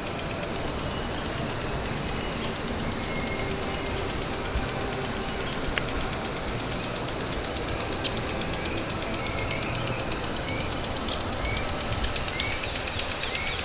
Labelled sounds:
Blue Nuthatch (Sitta azurea)
- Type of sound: song